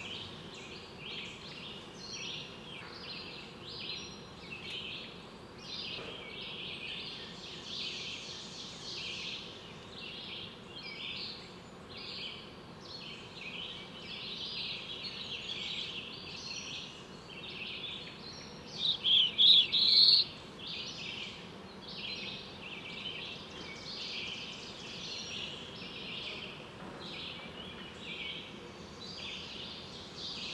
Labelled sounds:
Black-throated Blue Warbler (Setophaga caerulescens)
- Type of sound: song